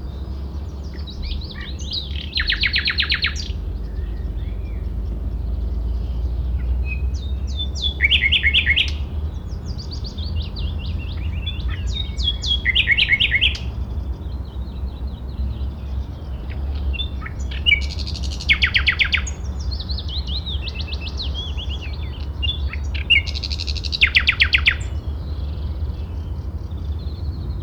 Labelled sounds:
Common Nightingale (Luscinia megarhynchos)
- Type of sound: song